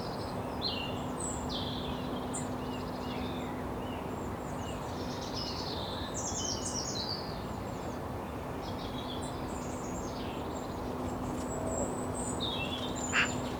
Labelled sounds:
Eurasian Magpie (Pica pica)
- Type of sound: call